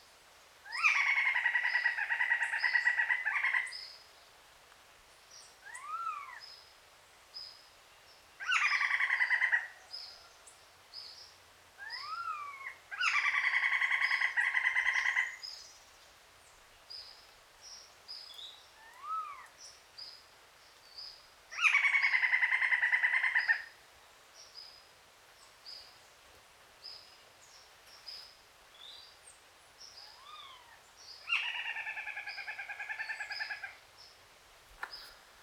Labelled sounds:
Golden-headed Quetzal (Pharomachrus auriceps)
- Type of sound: call